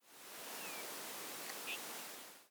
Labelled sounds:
Bar-tailed Lark (Ammomanes cinctura)
- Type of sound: call
- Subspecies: zarudnyi
- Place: Shahrebabak, Kerman Province, Iran
- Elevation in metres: 1700
- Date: 2019-12-06 12:00
- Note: A small group feeding on the ground. High-pass filtered (1000Hz, 6dB)